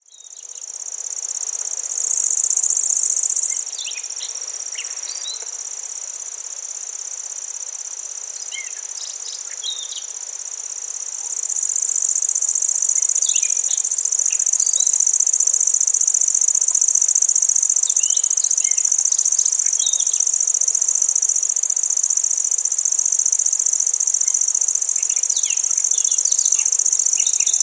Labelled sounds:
Lanceolated Warbler (Locustella lanceolata)
- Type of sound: song
- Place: Selenga river delta, Buryatiya Republits, Russian Federation
- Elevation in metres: 460
- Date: 2019-06-02 01:00